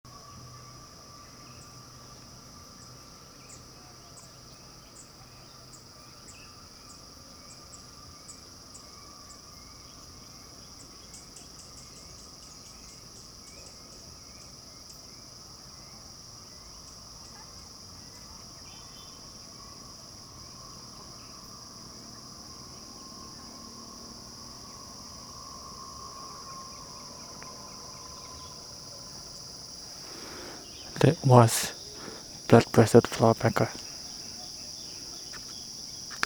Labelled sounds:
Blood-breasted Flowerpecker (Dicaeum sanguinolentum)
- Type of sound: begging call
- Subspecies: sanguinolentum
- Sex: female, uncertain
- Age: adult, juvenile
- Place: Kalitengah Lor, Glagaharjo, Cangkringan, Sleman, D.I. Yogyakarta, Indonesia
- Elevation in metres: 1000
- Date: 2021-05-08 10:30
- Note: One female and two fledglings, about to be fed